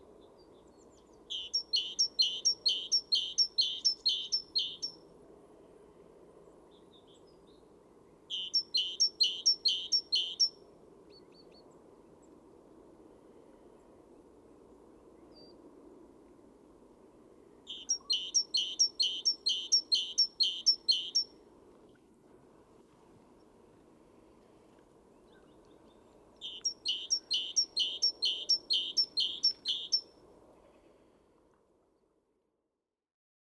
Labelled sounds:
Great Tit (Parus major)
- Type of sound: song